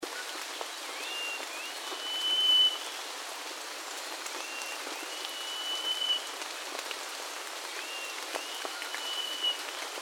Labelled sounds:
Crossley's Vanga (Mystacornis crossleyi)
- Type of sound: song
- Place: Ranomafana trail, Ranomafana NP, Fianarantsoa Prov., Madagascar
- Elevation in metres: 1000
- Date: 2008-11-19 09:40
- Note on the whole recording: Response by male to playback. First song type while perched off ground (ca. 1 m), then single notes once returned to ground. Rain